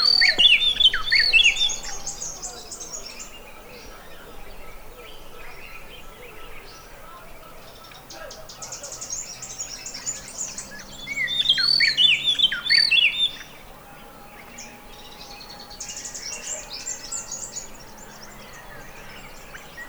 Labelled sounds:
White-browed Robin-Chat (Cossypha heuglini)
- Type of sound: song